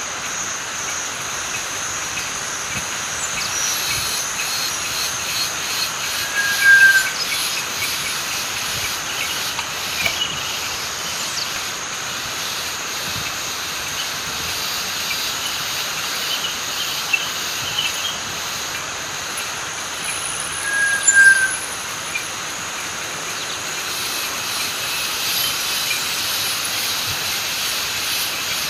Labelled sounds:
Sunbittern (Eurypyga helias)
- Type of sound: song